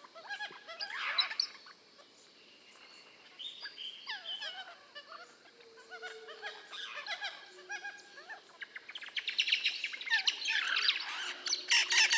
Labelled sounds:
White-fronted Amazon (Amazona albifrons)
- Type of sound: call